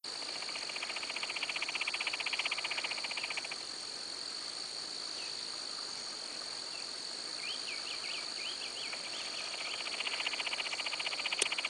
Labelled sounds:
Red-and-white Crake (Laterallus leucopyrrhus)
- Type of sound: song
- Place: Campo Belo do Sul, Santa Catarina, Brazil
- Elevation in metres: 900
- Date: 2012-02-08 05:50